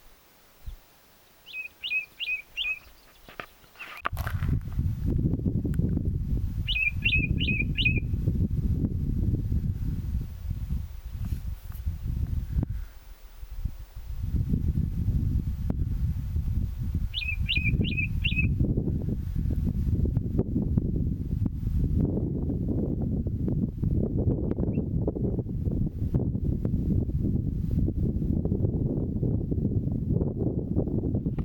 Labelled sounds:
Ashy Tit (Melaniparus cinerascens)
- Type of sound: call